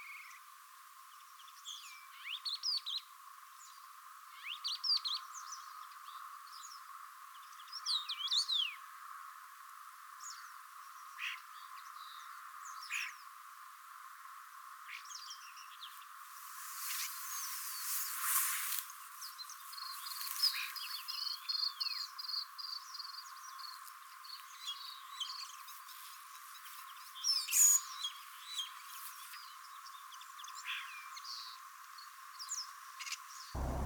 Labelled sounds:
Common Starling (Sturnus vulgaris)